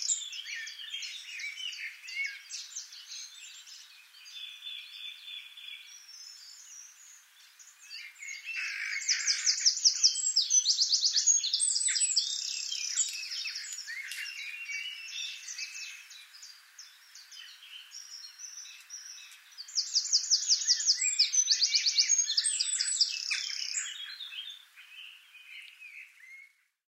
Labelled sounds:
Eurasian Wren (Troglodytes troglodytes)
- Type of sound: song